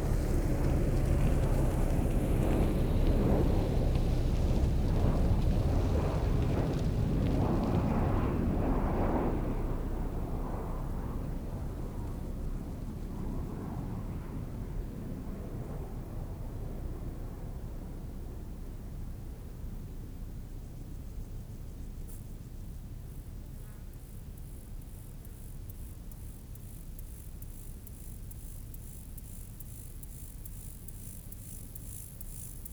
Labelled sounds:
Chorthippus mollis
- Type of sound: full song